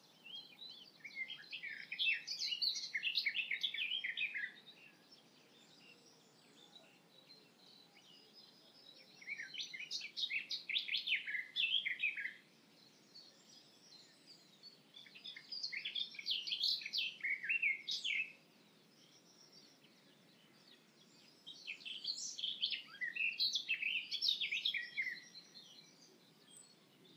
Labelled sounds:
Garden Warbler (Sylvia borin)
- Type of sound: song
- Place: Oder-Spree (near Storkow (Mark)), Brandenburg, Germany
- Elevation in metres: 40
- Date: 2021-05-20 05:36